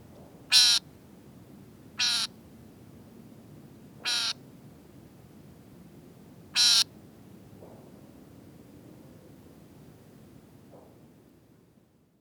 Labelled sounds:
Loggerhead Shrike (Lanius ludovicianus)